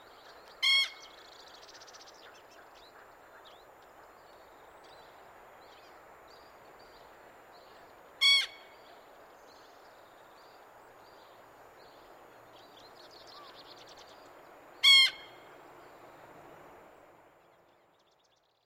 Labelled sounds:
Southern Lapwing (Vanellus chilensis)
- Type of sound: call
- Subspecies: fretensis
- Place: San Carlos de Bariloche, Bariloche, Río Negro, Argentina
- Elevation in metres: 800
- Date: 2017-11-03 07:00